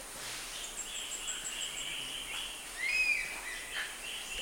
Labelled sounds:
Crested Serpent Eagle (Spilornis cheela)
- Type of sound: call
- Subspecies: spilogaster
- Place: Sinharaja Research Center, Sabaragamuwa Province, Sri Lanka
- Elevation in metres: 480
- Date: 2016-12-03 10:30